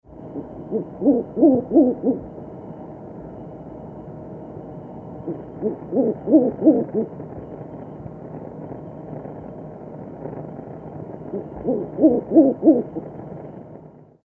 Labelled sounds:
Mottled Owl (Strix virgata)
- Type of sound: song
- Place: Ocampos, San Rafael, Itapua, Paraguay
- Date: 2001-10-16